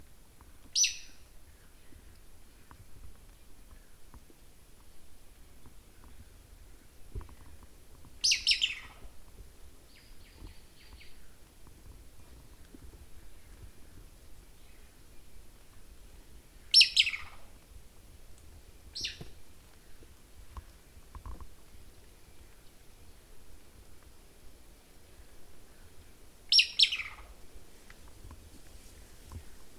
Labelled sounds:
Rwenzori Turaco (Gallirex johnstoni)
- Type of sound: call
- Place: Bufumbira (near Bwanjebe), Wilaya ya Kisoro, Mkoa wa Magharibi, Uganda
- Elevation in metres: 3200
- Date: 2005-11-24 12:00